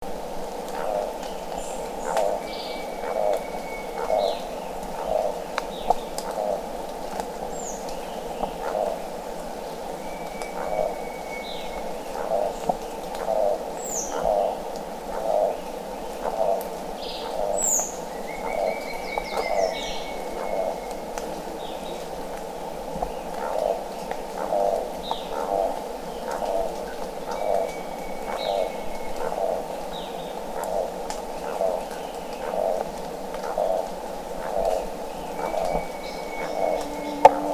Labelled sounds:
Spot-billed Toucanet (Selenidera maculirostris)
- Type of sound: call
- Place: São Miguel Arcanjo, São Paulo, Brazil
- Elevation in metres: 800
- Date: 2017-10-26 07:00
- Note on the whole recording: FCF2338 - Fonoteca Casa da Floresta